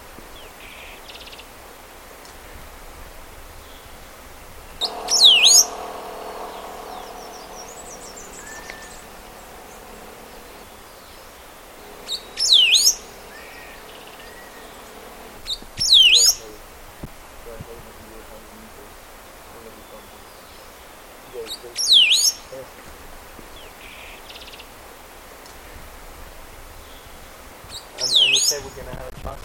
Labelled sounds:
Black-cowled Saltator (Saltator nigriceps)
- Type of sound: song